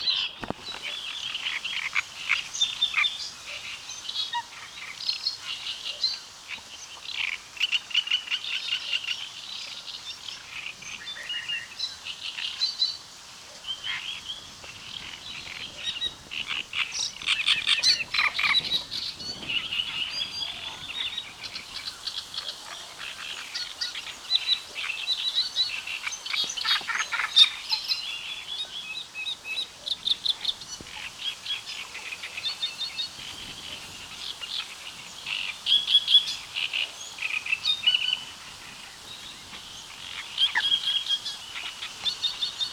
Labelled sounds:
Great Reed Warbler (Acrocephalus arundinaceus)
- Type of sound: song